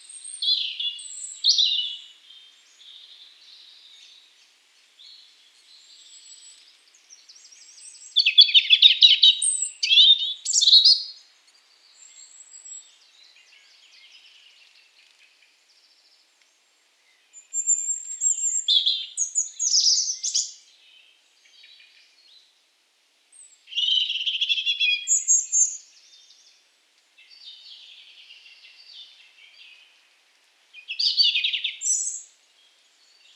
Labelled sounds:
European Robin (Erithacus rubecula)
- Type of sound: song